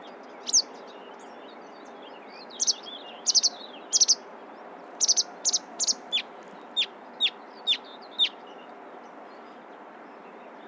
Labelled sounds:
Marsh Warbler (Acrocephalus palustris)
- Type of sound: song